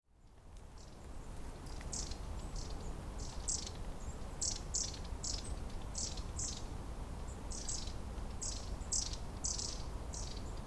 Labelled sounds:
Long-tailed Tit (Aegithalos caudatus)
- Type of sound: call
- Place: Naturpark Stromberg-Heuchelberg, Baden-Württemberg, Germany
- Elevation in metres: 420
- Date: 2015-11-27
- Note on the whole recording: Foraging in mixed forest (saplings and brush). Late afternoon